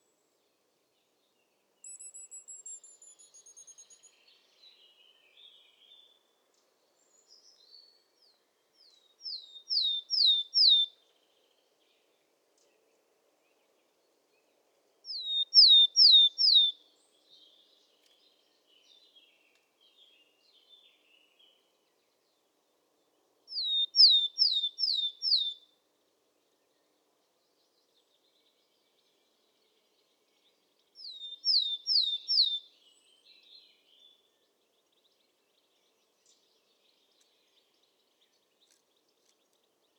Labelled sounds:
Willow Tit (Poecile montanus)
- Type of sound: alarm call, call, song, "mouse call"
- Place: La Chaux-du-Dombief, Jura, Bourgogne-Franche-Comté, France
- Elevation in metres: 1000
- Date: 2021-04-17 07:30